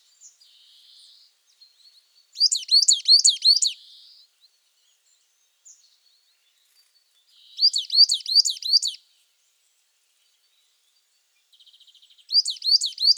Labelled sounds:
Coal Tit (Periparus ater)
- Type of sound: song